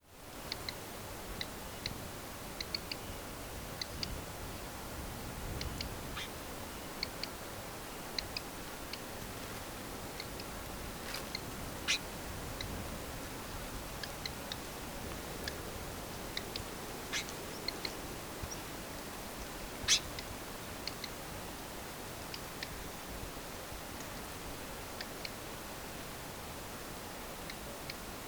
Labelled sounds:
Black Redstart (Phoenicurus ochruros)
- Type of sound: call
- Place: Metlaoui, Gafsa, Tunisia
- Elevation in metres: 240
- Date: 2016-02-10 10:10